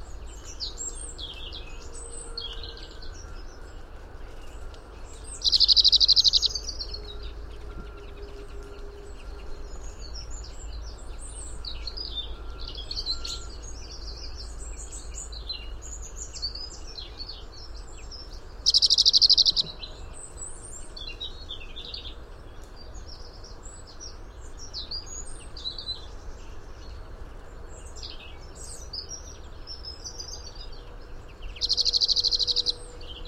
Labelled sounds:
Cirl Bunting (Emberiza cirlus)
- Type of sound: song